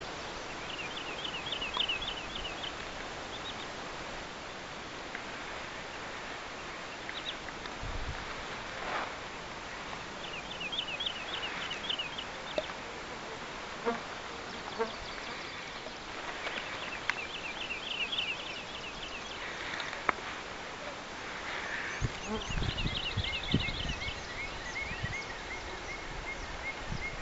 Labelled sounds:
Wood Sandpiper (Tringa glareola)
- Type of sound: song
- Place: Severnyi, Russian Federation
- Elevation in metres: 130
- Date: 2010-05-16